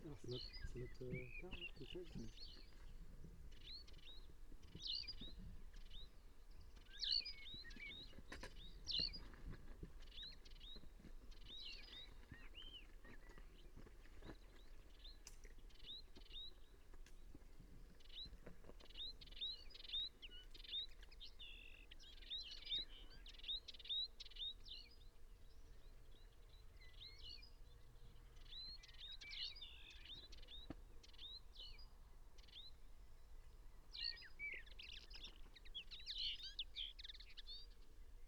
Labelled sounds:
Tawny Pipit (Anthus campestris)
- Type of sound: call, human voice
- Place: Trévillach, Pyrénées-Orientales, Occitanie, France
- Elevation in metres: 600
- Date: 2017-05-29 07:00